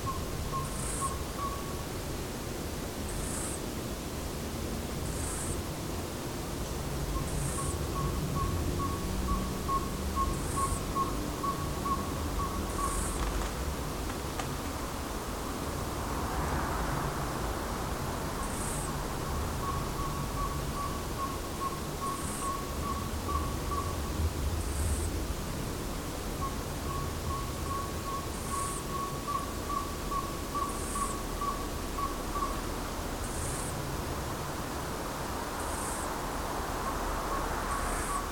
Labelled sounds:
Northern Saw-whet Owl (Aegolius acadicus)